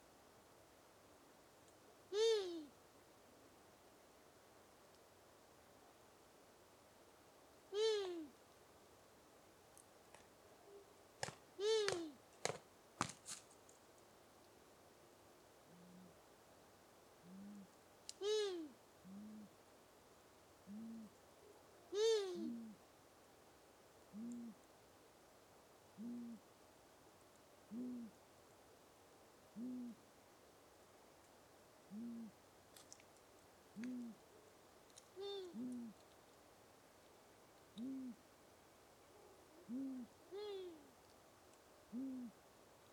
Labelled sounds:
Long-eared Owl (Asio otus)
- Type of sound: call
- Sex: female, male
- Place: Chassey, Côte-d'Or, Bourgogne-Franche-Comté, France
- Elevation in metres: 340
- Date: 2023-04-10 02:44